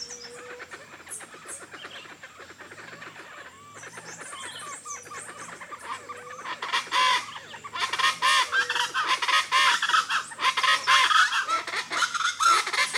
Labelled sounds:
Rufous-vented Chachalaca (Ortalis ruficauda)
- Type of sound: call